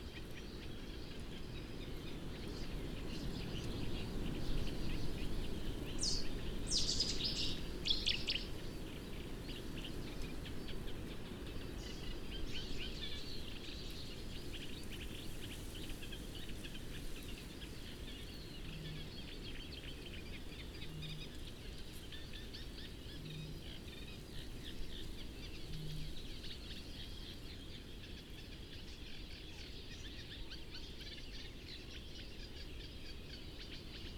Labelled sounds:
Cetti's Warbler (Cettia cetti)
- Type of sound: song